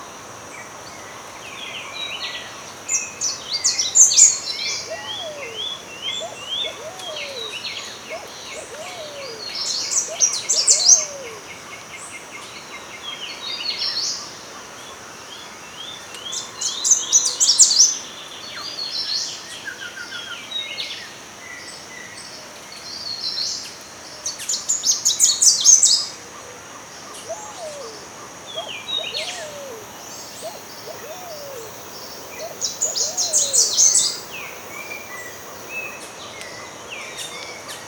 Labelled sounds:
Rufous-capped Warbler (Basileuterus rufifrons)
- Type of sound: song
- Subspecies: mesochrysus
- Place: Radisson Summit Hotel, Panamá, Panama
- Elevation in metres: 110
- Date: 2018-03-25 07:25
- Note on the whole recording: Recording unmodified